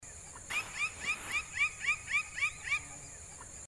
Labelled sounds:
Lineated Woodpecker (Dryocopus lineatus)
- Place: Vereda Santa Rita, Piamonte, Cauca, Colombia
- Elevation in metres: 300
- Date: 2020-08-08 09:00
- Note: en rastrojo maduro, borde de quebrada